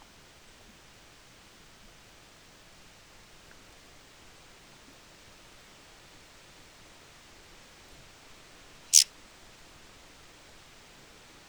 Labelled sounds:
Neblina Metaltail (Metallura odomae)
- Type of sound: call